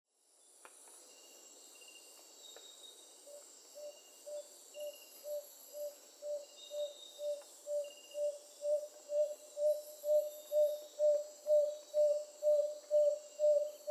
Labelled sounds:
Tawny-bellied Screech Owl (Megascops watsonii)
- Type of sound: song
- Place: ARCC, Madre de Dios, Peru
- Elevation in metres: 150
- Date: 2013-02-28 20:33